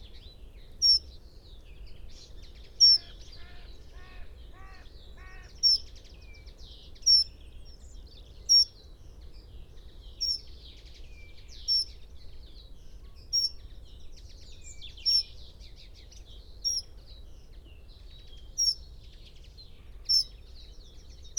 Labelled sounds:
Dunnock (Prunella modularis)
- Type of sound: call